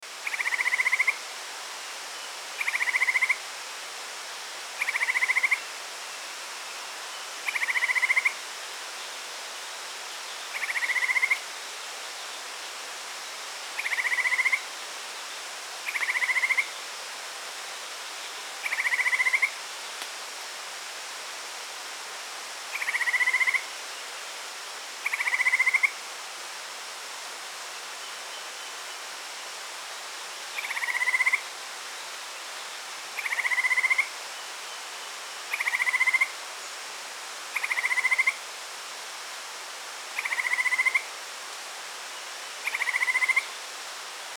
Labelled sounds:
White-crowned Tapaculo (Scytalopus atratus)
- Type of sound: song
- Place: TInamou Birding Reserve, Manizales, Caldas, Colombia
- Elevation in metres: 1300
- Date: 2018-10-06 10:30